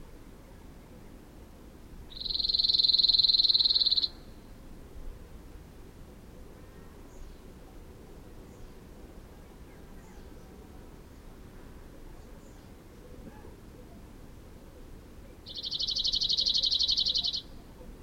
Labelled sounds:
Cirl Bunting (Emberiza cirlus)
- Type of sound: song